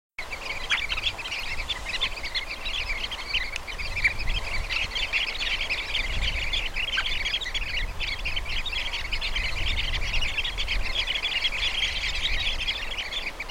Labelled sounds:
Sanderling (Calidris alba)
- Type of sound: call
- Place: Thanet District (near Westgate-on-Sea), Kent, England, United Kingdom
- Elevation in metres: 10
- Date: 2015-03-21 13:00
- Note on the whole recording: Flock feeding on rotting seaweed on seawall at high tide